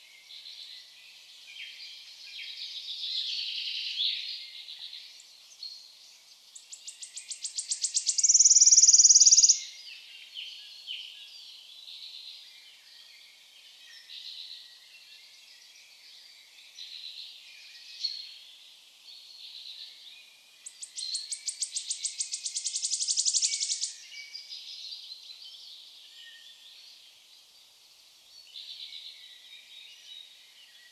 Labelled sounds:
Wood Warbler (Phylloscopus sibilatrix)
- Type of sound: song